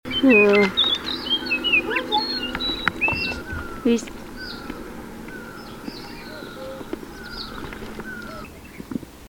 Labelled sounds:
Blue Whistling Thrush (Myophonus caeruleus)
- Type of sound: song
- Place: bhimtal outskirt uttrakhand, India
- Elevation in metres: 2000
- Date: 2012-05-14